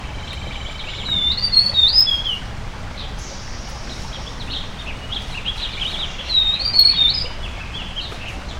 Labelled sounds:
Huet's Fulvetta (Alcippe hueti)
- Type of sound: song
- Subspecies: hueti
- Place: Shangrao, Jiangxi, China
- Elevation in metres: 80
- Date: 2017-04-24 08:30